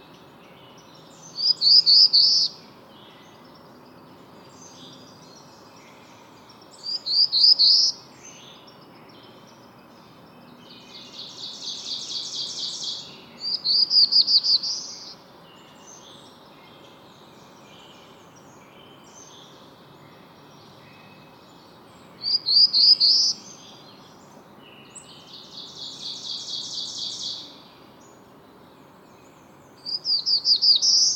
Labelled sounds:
Black-throated Blue Warbler (Setophaga caerulescens)
- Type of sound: song